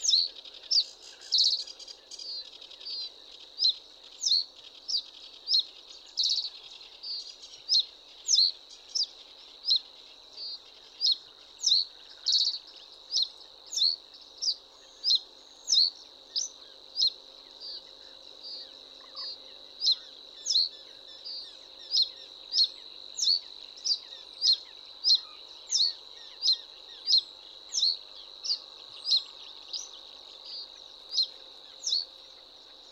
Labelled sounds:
Common Reed Bunting (Emberiza schoeniclus)
- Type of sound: song
- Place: Observatoire de la Réserve Naturelle de l'Estuaire de la Seine (near Gonfreville-l'Orcher), Seine-Maritime, Normandie, France
- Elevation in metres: 10
- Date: 2022-04-26 06:14